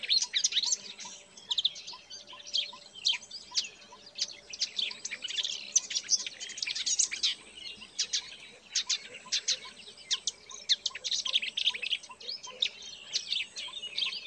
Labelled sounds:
Marsh Warbler (Acrocephalus palustris)